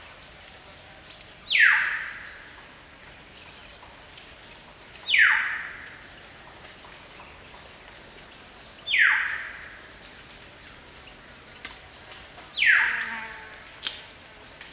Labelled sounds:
Black-hooded Oriole (Oriolus xanthornus)